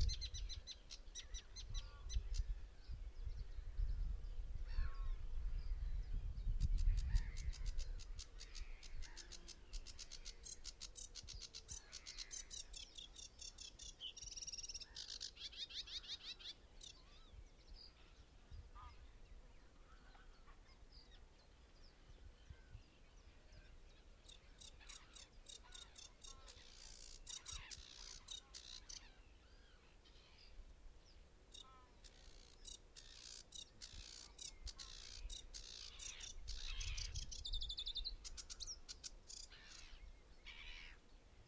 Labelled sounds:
Sedge Warbler (Acrocephalus schoenobaenus)
- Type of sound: song